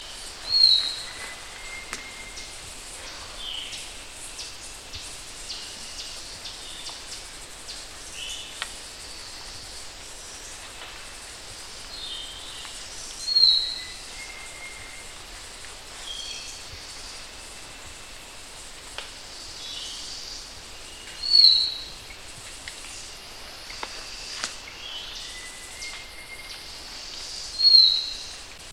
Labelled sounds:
Peruvian Antpitta (Grallaricula peruviana)
- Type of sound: song
- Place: San Isidro lodge, Napo, Ecuador
- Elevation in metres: 1800
- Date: 2006-02-21 16:30